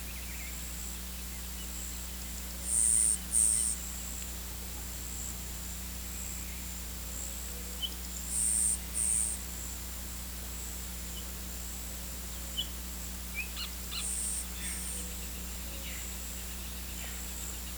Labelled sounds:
Yellow-browed Sparrow (Ammodramus aurifrons)
- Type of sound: song